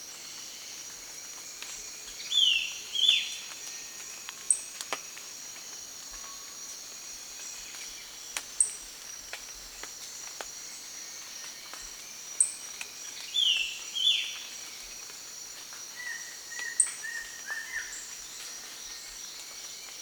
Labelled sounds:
Ringed Antpipit (Corythopis torquatus)
- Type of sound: song
- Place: Allpahuayo Mishana Reserve, Loreto, Peru
- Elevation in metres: 140
- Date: 2018-08-12 06:30
- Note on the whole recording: Se observó a la especie en el sotobosque de un bosque de varillal en trochas del INIA, km 25 de la carretera Iquitos-Nauta (RNAM). El individuo observado se encontraba desplazandose por el sotobosque